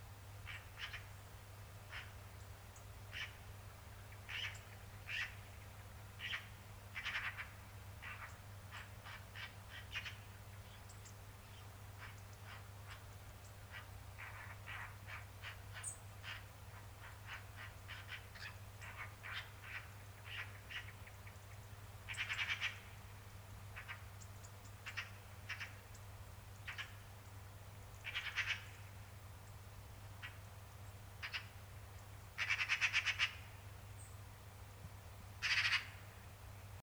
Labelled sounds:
Eurasian Magpie (Pica pica)
- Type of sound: call